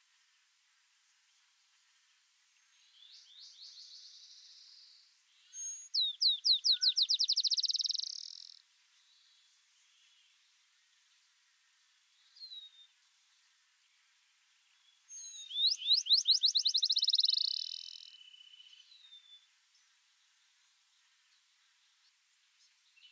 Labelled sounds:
Black-chinned Sparrow (Spizella atrogularis)
- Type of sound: song